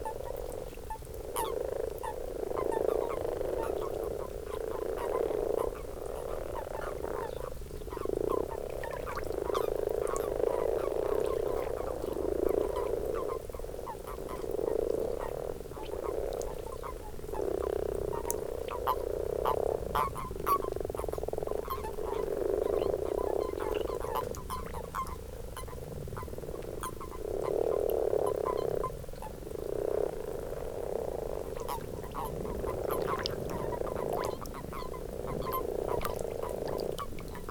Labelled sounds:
Common Frog (Rana temporaria)
- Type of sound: advertisement call